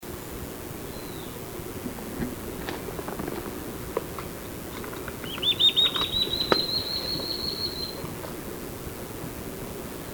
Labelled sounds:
Crescent-faced Antpitta (Grallaricula lineifrons)
- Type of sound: call, song
- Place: Carchi: Cerro Mongus, Ecuador
- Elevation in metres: 3300
- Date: 1992-03-15